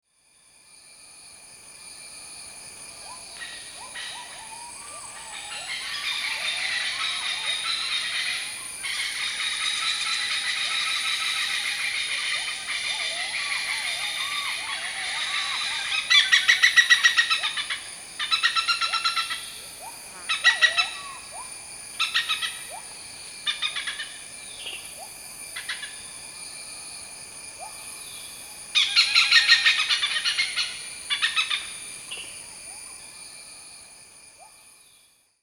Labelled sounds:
Oriental Pied Hornbill (Anthracoceros albirostris)
- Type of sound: call
- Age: adult
- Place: Ulu Muda, Kedah (nr Earth Lodge), Malaysia
- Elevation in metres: 120
- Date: 2018-08-30 08:45
- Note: Maybe some sort of territorial dispute going on, we found a dead bird in the same spot later that day